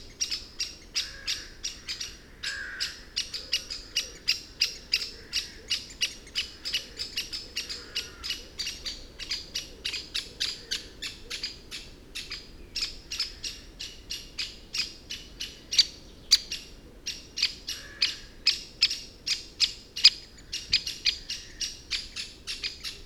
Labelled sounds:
Great Spotted Woodpecker (Dendrocopos major)